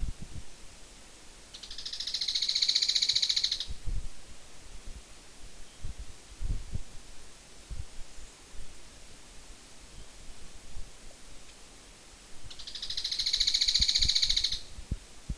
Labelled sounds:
Flammulated Treehunter (Thripadectes flammulatus)